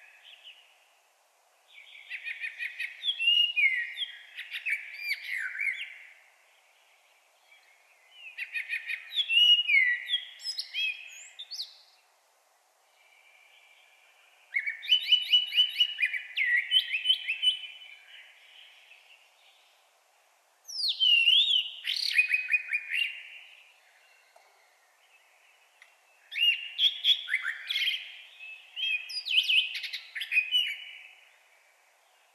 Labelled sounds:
Chinese Blackbird (Turdus mandarinus)